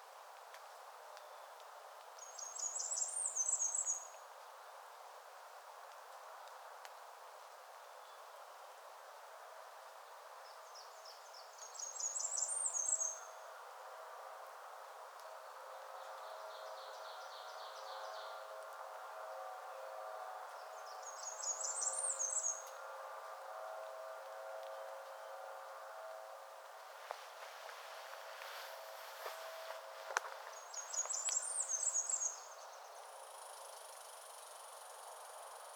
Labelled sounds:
Blackburnian Warbler (Setophaga fusca)
- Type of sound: song